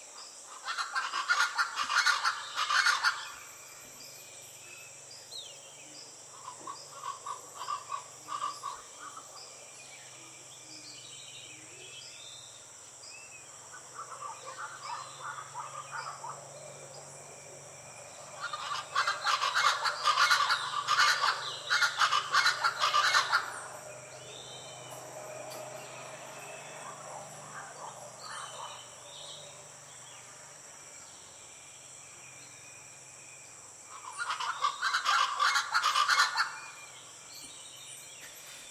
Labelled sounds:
Little Chachalaca (Ortalis motmot)
- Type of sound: song